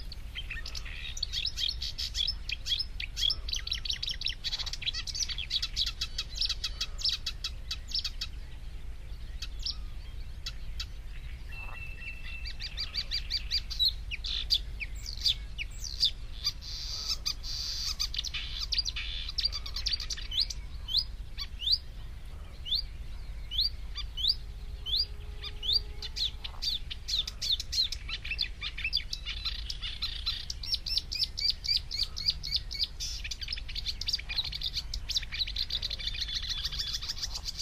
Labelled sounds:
Marsh Warbler (Acrocephalus palustris)
- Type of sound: song